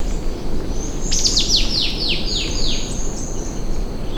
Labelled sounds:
Madagascar Cuckooshrike (Ceblepyris cinereus)
- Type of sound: alarm call
- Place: Bobangira Forest, Madagascar
- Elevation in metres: 3
- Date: 2020-10-28 09:29